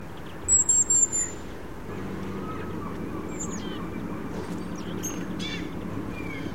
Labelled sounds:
Willow Tit (Poecile montanus)
- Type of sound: call
- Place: Straumsbukta SNI, Norway
- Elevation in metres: 25
- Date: 2012-01-21 12:00